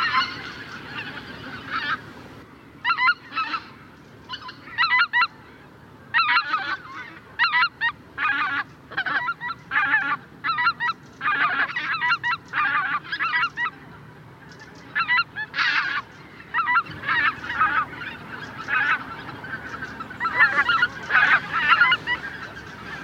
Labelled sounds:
Greater White-fronted Goose (Anser albifrons)
- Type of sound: flight call